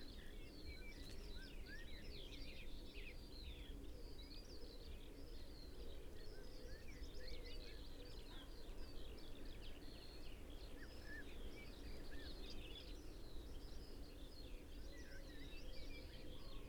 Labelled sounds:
Willow Warbler (Phylloscopus trochilus)
- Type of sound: song